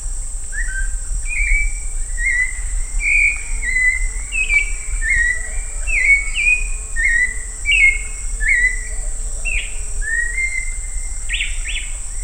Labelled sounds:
Hauxwell's Thrush (Turdus hauxwelli)
- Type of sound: song